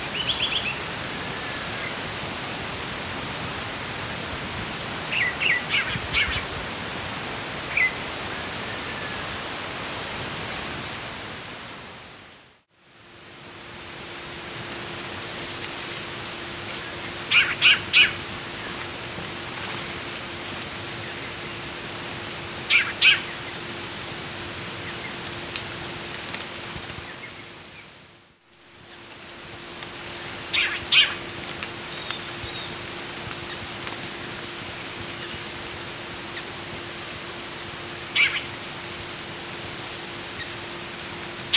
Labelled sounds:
White-edged Oriole (Icterus graceannae)
- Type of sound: song